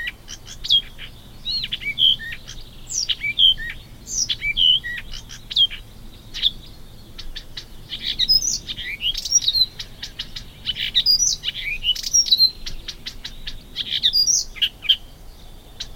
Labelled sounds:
Blyth's Reed Warbler (Acrocephalus dumetorum)
- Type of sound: song